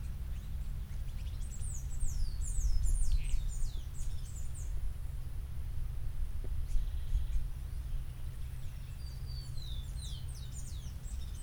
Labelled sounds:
Palm Tanager (Thraupis palmarum)
- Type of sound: song
- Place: Near Chepo, Panama
- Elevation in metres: 10
- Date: 2017-06-12 12:36